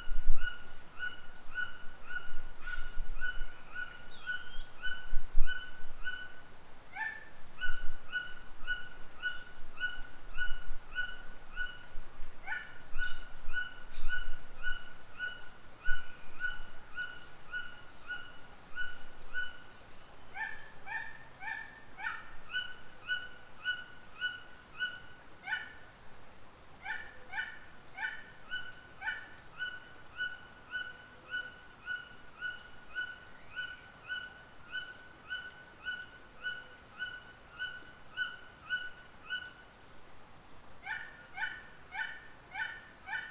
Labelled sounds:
White-throated Toucan (Ramphastos tucanus)
- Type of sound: song